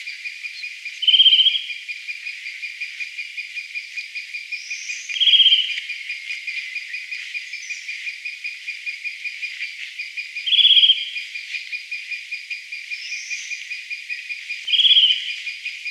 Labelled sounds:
Chestnut-bellied Nuthatch (Sitta cinnamoventris)
- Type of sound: song
- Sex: male
- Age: adult
- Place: Above Khellong, India
- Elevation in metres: 900
- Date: 2024-02-21 06:30
- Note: four phrases of trilling song, not sure about continuous background sound (insect? bird?)